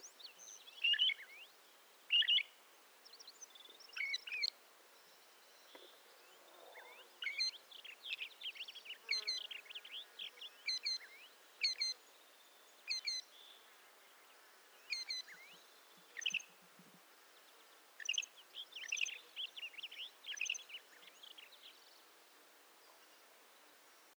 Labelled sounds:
Loggerhead Shrike (Lanius ludovicianus)